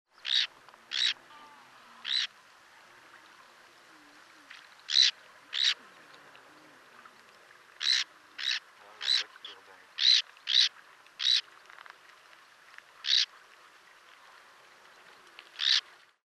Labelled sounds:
White-winged Tern (Chlidonias leucopterus)
- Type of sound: call
- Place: Bishangari area, Lake Langano, Ethiopia
- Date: 2015-12-08 13:00